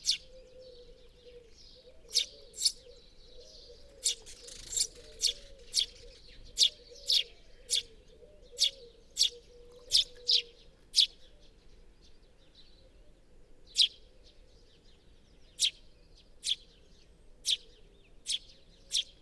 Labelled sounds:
Eurasian Tree Sparrow (Passer montanus)
- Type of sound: call